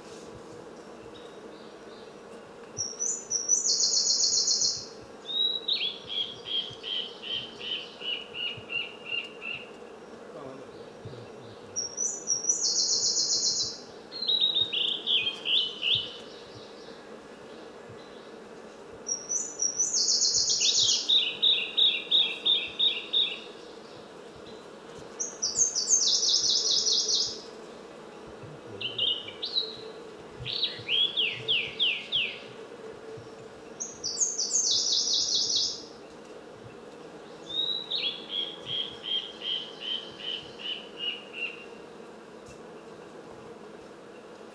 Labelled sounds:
Blue-and-white Flycatcher (Cyanoptila cyanomelana)
- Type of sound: song